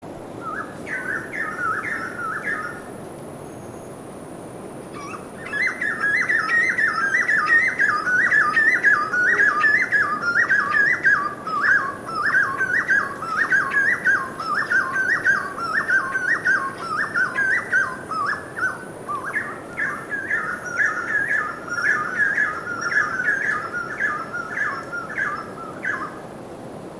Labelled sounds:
Chestnut Wood Quail (Odontophorus hyperythrus)
- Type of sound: song
- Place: V/Campucana Mocoa, Putumayo, Colombia
- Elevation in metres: 1100
- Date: 2016-01-26 16:00
- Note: Unidentified Odontophorus, either Chestnut or Rufous-breasted Wood-Quail